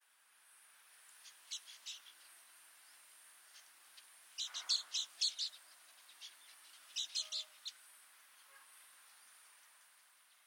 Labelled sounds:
Bronze Mannikin (Spermestes cucullata)
- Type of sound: call
- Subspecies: cucullata
- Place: Parc national de Bamako, Mali
- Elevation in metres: 360
- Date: 2015-04-11 09:30